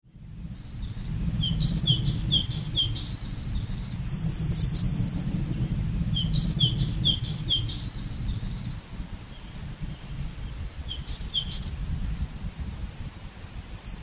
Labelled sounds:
Short-toed Treecreeper (Certhia brachydactyla)
- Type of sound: song
- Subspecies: brachydactyla
- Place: Dabravata, Strelcha, Pazardzhik Province, Bulgaria
- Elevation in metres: 480
- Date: 2015-03-28 16:37